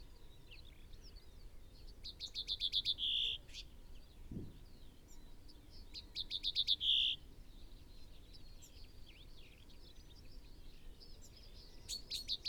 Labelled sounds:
Common Linnet (Linaria cannabina)
- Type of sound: song
- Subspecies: cannabina
- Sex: male
- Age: adult
- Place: Ryedale District (near Helperthorpe), North Yorkshire, England, United Kingdom
- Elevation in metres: 90
- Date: 2021-05-09 06:30